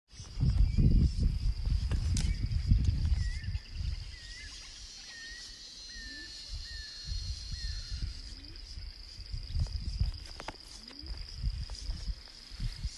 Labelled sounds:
Guira Cuckoo (Guira guira)
- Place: Magdalena, Magdalena, Provincia de Buenos Aires, Argentina
- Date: 2024-02-13 16:00